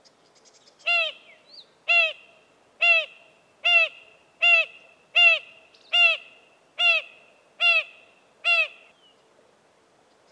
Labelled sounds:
Acacia Pied Barbet (Tricholaema leucomelas)
- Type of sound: call, song
- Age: adult
- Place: Makana Local Municipality (near Glen Ambrose), Western District, Eastern Cape, South Africa
- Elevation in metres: 420
- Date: 2021-03-28 09:00
- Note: Bird heard calling in a thickly wooded valley in the early morning in late summer